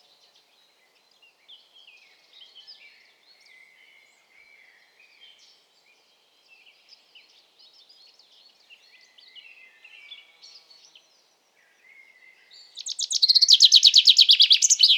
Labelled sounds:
Common Chaffinch (Fringilla coelebs)
- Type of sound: song